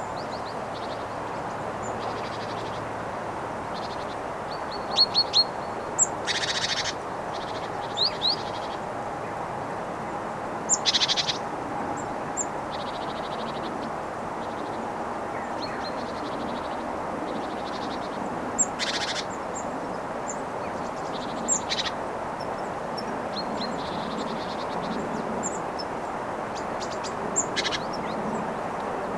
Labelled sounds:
Great Tit (Parus major)
- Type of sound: alarm call